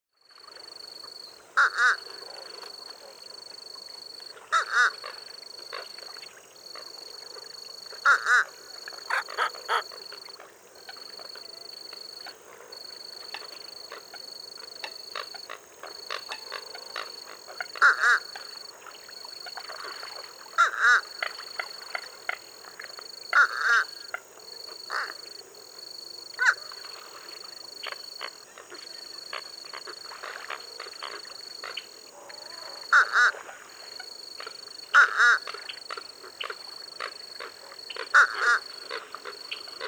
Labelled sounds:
Fish Crow (Corvus ossifragus)
- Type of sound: call
- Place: Viera Wetlands, Florida, United States
- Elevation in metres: 10
- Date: 2011-11-30 09:16